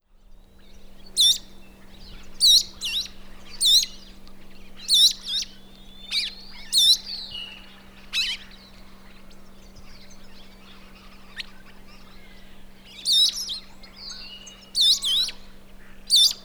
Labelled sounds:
Rock Sparrow (Petronia petronia)
- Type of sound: call
- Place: Valencia de Don Juan (near San Román de los Oteros), León, Castilla y León, Spain
- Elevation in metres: 800
- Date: 2024-01-07 9:00